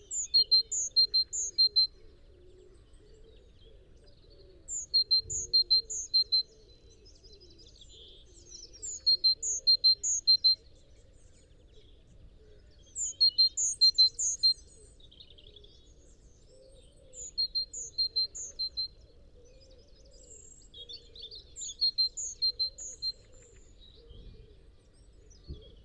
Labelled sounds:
Great Tit (Parus major)